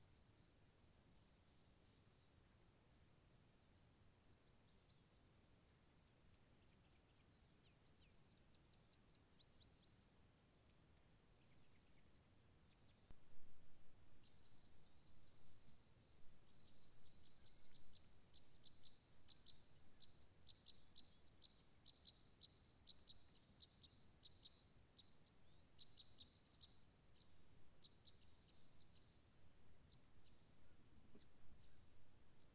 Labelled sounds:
Red Crossbill (Loxia curvirostra)
- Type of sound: flight call
- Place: Gúdar-Javalambre (near Casas del Cerrito), Teruel, Aragón, Spain
- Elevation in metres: 1000
- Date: 2021-12-24 08:00